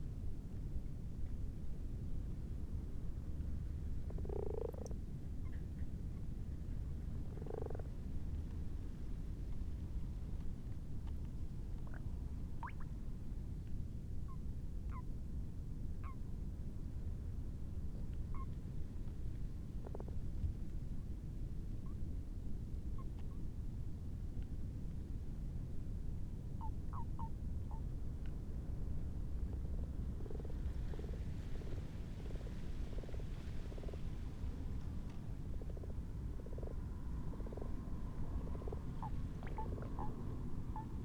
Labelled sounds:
Common Frog (Rana temporaria)
- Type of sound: advertisement call